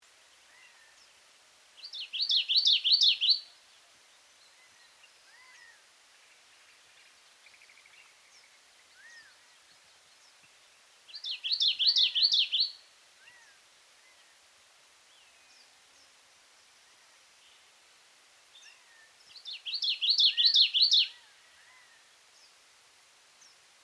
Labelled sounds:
Common Yellowthroat (Geothlypis trichas)
- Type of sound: song
- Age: adult
- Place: Cibola National Wildlife Refuge (near Cibola), La Paz County, Arizona, United States
- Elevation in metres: 70
- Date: 2020-05-26 05:30
- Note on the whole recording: About 5m away in marshy canal